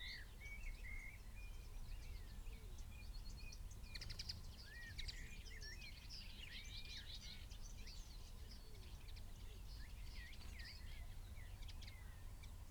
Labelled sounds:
Song Thrush (Turdus philomelos)
- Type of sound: song